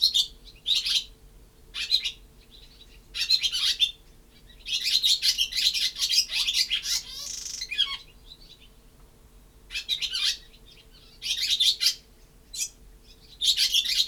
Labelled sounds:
Barn Swallow (Hirundo rustica)
- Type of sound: call